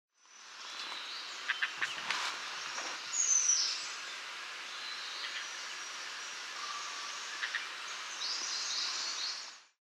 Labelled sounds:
Himalayan Bluetail (Tarsiger rufilatus)
- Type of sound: call
- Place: Eagle Nest, Bompu camp area, Arrunachal Pradesh, India
- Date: 2018-04-01 09:00